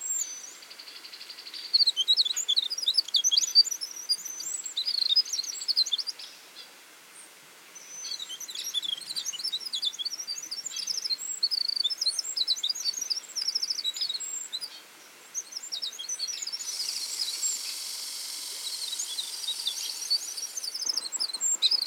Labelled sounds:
Winter Wren (Troglodytes hiemalis)
- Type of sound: song